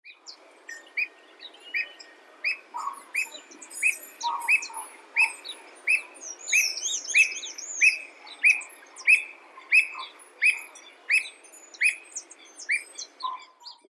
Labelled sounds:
Squirrel Cuckoo (Piaya cayana)
- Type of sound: begging call, song
- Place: Leandro N. Alem, Misiónes, Argentina
- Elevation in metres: 320
- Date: 2017-08-26 09:30